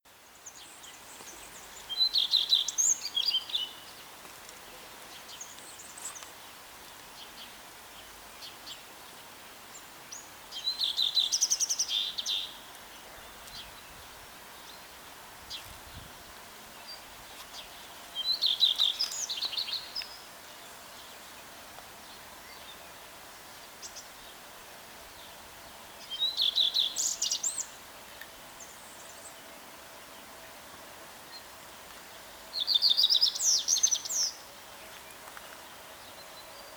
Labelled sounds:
Common Redstart (Phoenicurus phoenicurus)
- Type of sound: song
- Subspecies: phoenicurus
- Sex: male
- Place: Logras, Péron, Ain, France
- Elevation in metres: 500
- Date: 2014-05-03 09:30